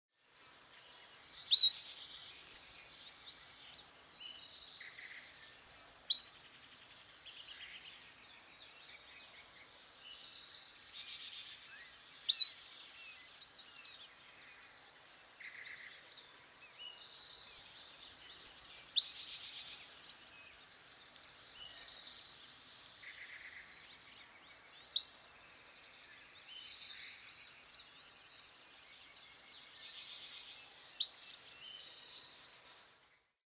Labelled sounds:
Pacific-slope Flycatcher (Empidonax difficilis)
- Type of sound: call
- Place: Bird and Butterfly Garden, Tijuana River Valley Regional Park, San Diego Co, California, United States
- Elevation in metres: 10
- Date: 2019-06-16 09:01
- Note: "Pseweet" calls